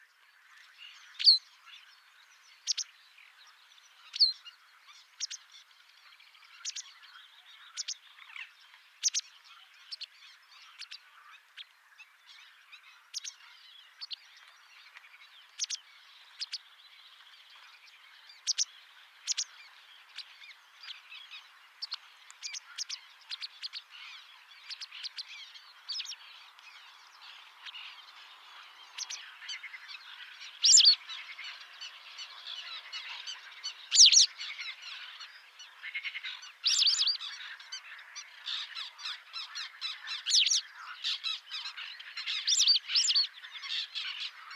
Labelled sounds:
White Wagtail (Motacilla alba)
- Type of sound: call, flight call
- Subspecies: personata
- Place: Topar, Balkhash District, Almaty Province, Kazakhstan
- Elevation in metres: 360
- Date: 2009-05-15 09:30
- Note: Near lake edge. Normalised, 24dB HP filter at 1kHz